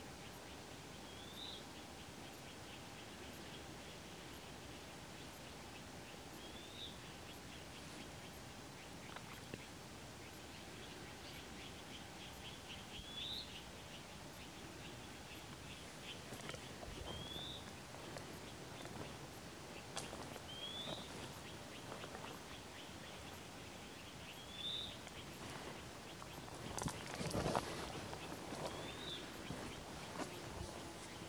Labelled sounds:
Western Wood Pewee (Contopus sordidulus)
- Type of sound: call